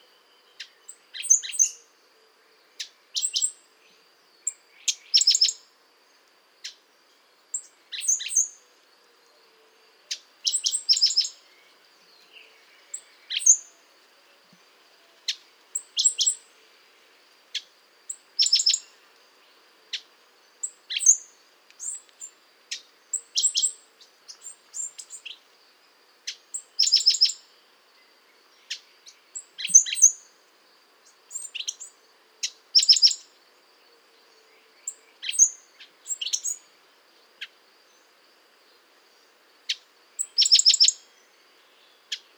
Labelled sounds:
Five-striped Sparrow (Amphispizopsis quinquestriata)
- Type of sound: song